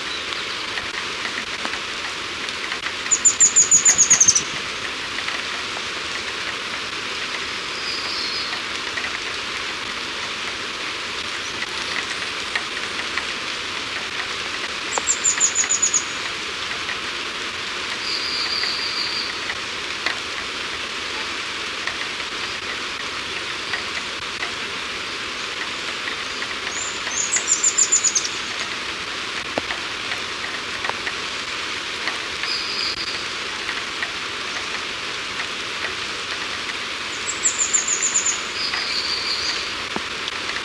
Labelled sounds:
Ash-browed Spinetail (Cranioleuca curtata)
- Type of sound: song